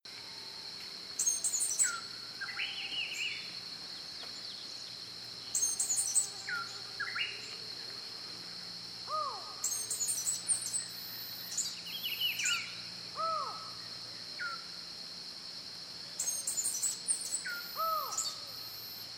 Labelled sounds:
Sooty Grassquit (Asemospiza fuliginosa)
- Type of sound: song
- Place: Taquaral de Goiás, Taquaral de Goiás, Goiás, Brazil
- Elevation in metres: 750
- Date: 2022-12-19 7:04